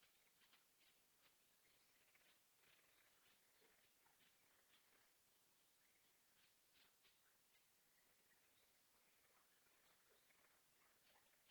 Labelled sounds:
Eurasian Reed Warbler (Acrocephalus scirpaceus)
- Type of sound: song